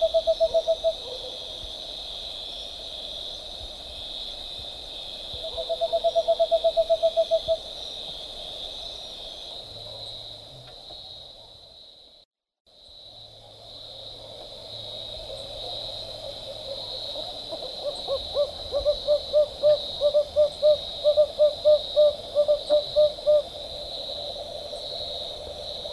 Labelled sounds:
Whiskered Screech Owl (Megascops trichopsis)
- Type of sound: call